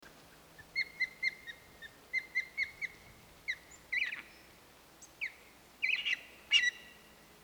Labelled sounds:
Western Osprey (Pandion haliaetus)
- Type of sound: call
- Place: Mugaha Marsh, Mackenzie, British Columbia, Canada
- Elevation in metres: 650
- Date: 2016-08-20 07:30
- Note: Bird in a nest